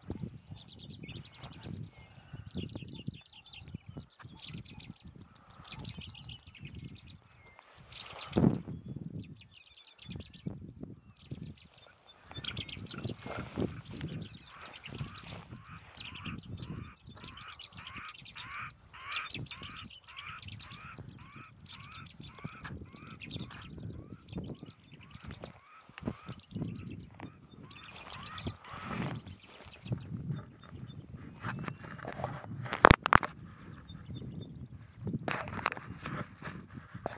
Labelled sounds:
Melodious Lark (Mirafra cheniana)
- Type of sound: song